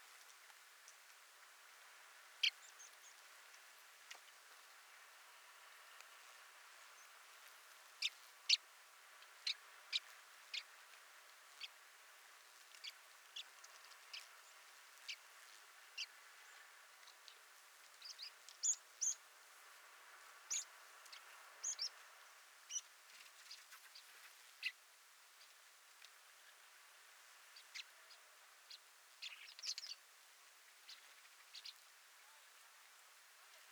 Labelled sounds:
European Rock Pipit (Anthus petrosus)